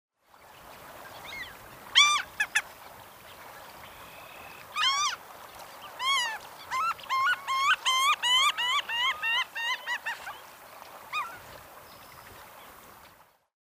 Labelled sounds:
Franklin's Gull (Leucophaeus pipixcan)
- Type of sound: call
- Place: Lostwood NWR, Burke County, North Dakota, United States
- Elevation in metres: 700
- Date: 2015-05-29 12:57
- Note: from flock by lake